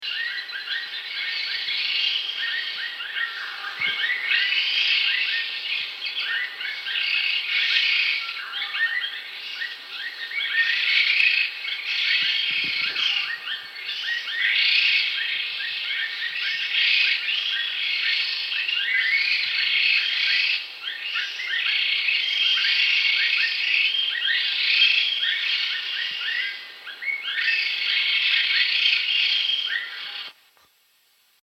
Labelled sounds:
White-cheeked Laughingthrush (Pterorhinus vassali)
- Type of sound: call
- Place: Tuyen Lam, Vietnam